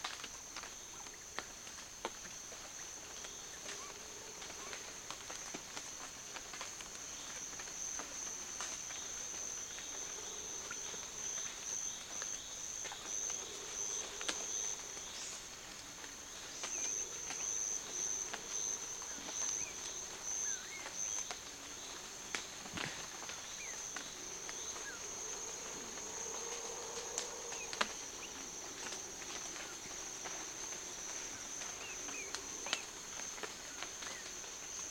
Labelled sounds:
Salvin's Curassow (Mitu salvini)
- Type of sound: call